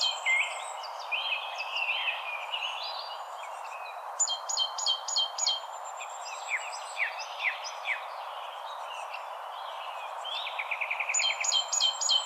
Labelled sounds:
Great Tit (Parus major)